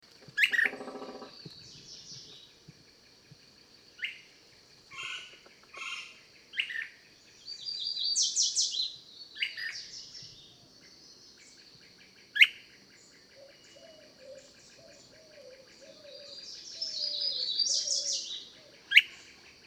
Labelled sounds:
Gila Woodpecker (Melanerpes uropygialis)
- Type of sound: call, drumming
- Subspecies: uropygialis
- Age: adult
- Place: San Bernardino National Wildlife Refuge, Cochise County, Arizona, United States
- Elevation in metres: 1100
- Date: 2022-06-23 09:19
- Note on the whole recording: drums, calls, and interactions, within two territories and between two territories, hard to tell what is going on now, with juveniles out of the nest; a good variety of calls and some nice drums, but some long, quiet periods